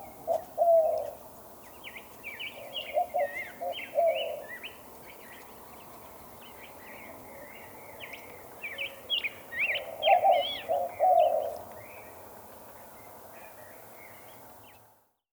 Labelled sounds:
White-winged Dove (Zenaida asiatica)
- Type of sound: song